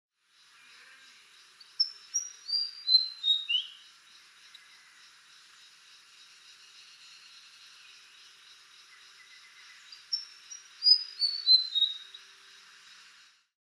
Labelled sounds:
White-throated Fantail (Rhipidura albicollis)
- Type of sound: song
- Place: Old road area. Fraser's Hill (Bukit Fraser), Pahang, Malaysia
- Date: 2014-05-25 17:30